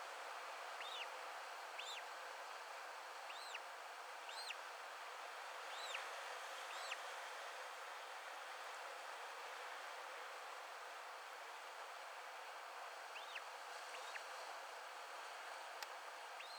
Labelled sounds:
Elliot's Storm Petrel (Oceanites gracilis)